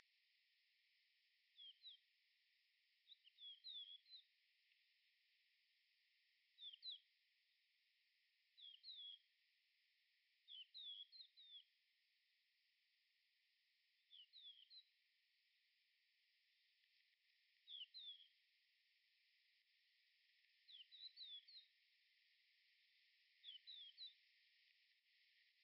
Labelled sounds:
Crested Lark (Galerida cristata)
- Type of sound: call
- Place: La Segarra (near Sant Guim de Freixenet), Lérida, Cataluña, Spain
- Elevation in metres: 700
- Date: 2017-07-07 21:44